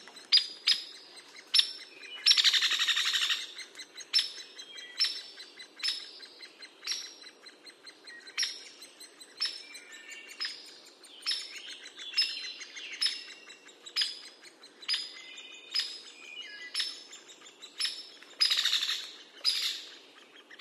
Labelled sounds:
Hairy Woodpecker (Leuconotopicus villosus)
- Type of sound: begging call, call
- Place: Green Township (near Lynx), Adams County, Ohio, United States
- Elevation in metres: 220
- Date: 2005-05-24 07:00
- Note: Filtering: Bass roll-off from about 650 Hz Habitat: Mature, second growth, deciduous forest Behavior: Call notes and rattle call from adult male (season, plumage) while 1 or more (unseen) young beg